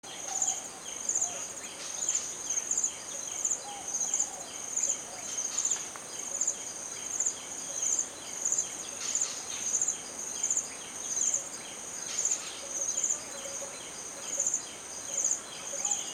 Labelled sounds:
Spotted Dove (Spilopelia chinensis)
- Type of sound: song
- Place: Loikaw, Kayah, Myanmar
- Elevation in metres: 900
- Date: 2015-10-10 16:00